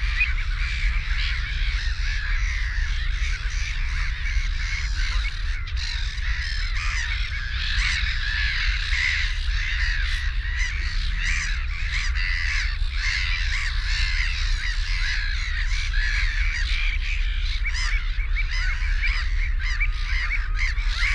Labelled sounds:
Black-headed Gull (Chroicocephalus ridibundus)
- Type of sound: call